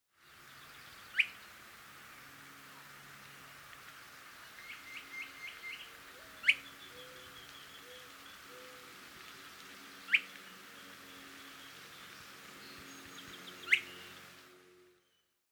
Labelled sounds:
Brown-crested Flycatcher (Myiarchus tyrannulus)
- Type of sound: call
- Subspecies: magister
- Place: Deadhorse Ranch State Park, Yavapai Co., Arizona, United States
- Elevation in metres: 950
- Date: 2011-04-30 09:49